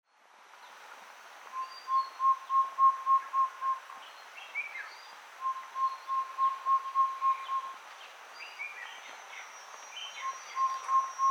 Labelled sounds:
White-spotted Flufftail (Sarothrura pulchra)
- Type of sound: song
- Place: Bunyangabu, Kabarole, Western Region, Uganda
- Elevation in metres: 1300
- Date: 2015-03-04 10:35
- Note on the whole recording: Habitat: stream, shrubs, secondary evergreen forest